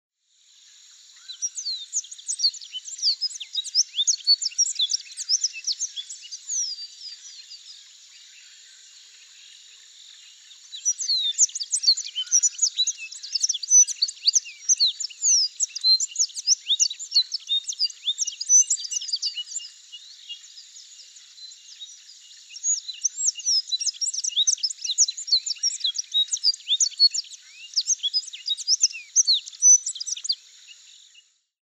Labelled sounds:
Southern Citril (Crithagra hyposticta)
- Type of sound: song
- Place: East Usambara forest and tea plantation area, Tanga, Tanzania
- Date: 2019-11-04 06:30